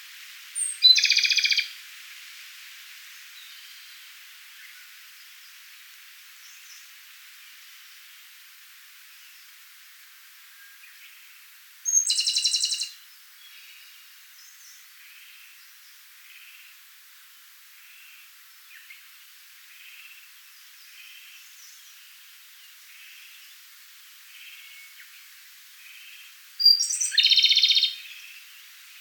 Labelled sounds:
Japanese Robin (Larvivora akahige)
- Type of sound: song